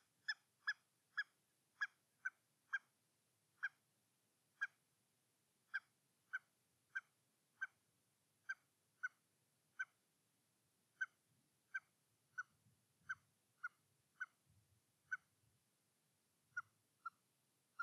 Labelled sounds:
White-tailed Ptarmigan (Lagopus leucura)